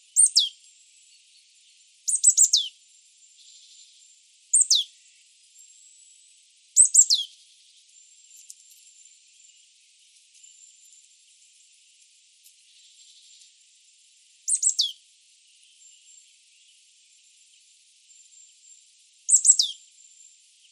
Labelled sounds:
Marsh Tit (Poecile palustris)
- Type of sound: call